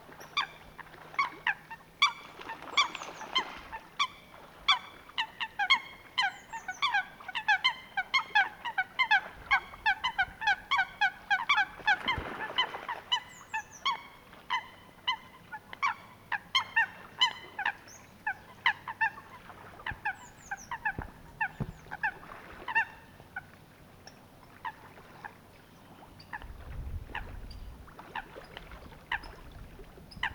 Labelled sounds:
Eurasian Coot (Fulica atra)
- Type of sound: call, song
- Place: Lac de Mison, Alpes-de-Haute-Provence, Provence-Alpes-Côte d'Azur, France
- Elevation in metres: 650
- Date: 2023-03-06 08:30